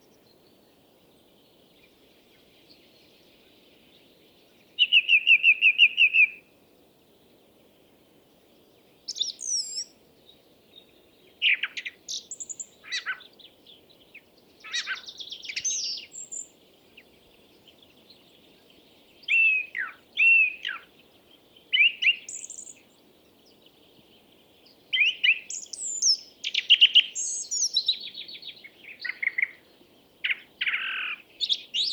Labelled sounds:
Song Thrush (Turdus philomelos)
- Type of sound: song